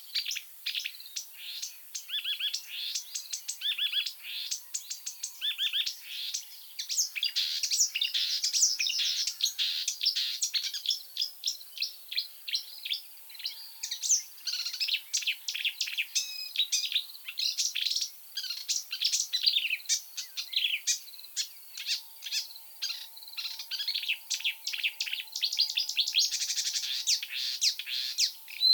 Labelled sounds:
Marsh Warbler (Acrocephalus palustris)
- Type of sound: song